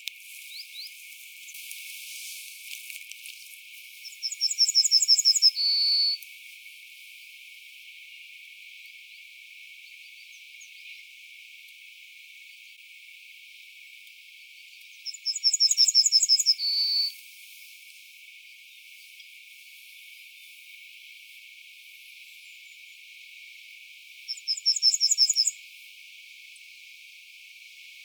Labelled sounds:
Yellowhammer (Emberiza citrinella)
- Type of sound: song